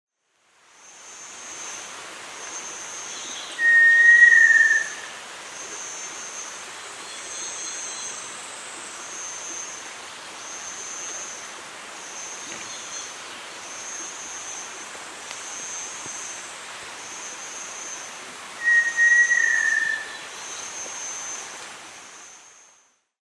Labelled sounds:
Little Tinamou (Crypturellus soui)
- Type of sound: song
- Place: Reserva Natural Cauquitá, Colombia
- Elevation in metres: 1100
- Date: 2021-10-24 12:30